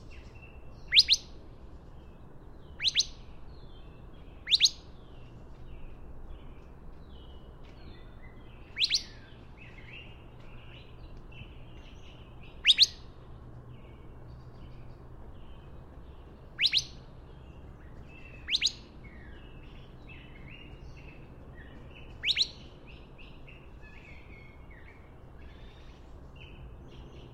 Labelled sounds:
Curve-billed Thrasher (Toxostoma curvirostre)
- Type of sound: call
- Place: Mx, Distrito Federal, Lomas de Bezares, Calle Colina, Mexico
- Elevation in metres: 2400
- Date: 2016-03-06 06:00
- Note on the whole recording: wildtronics another CBTH singing in the back